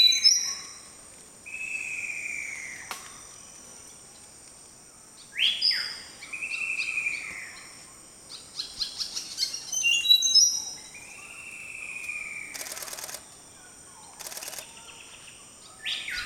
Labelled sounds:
Black Thicket Fantail (Rhipidura maculipectus)
- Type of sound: call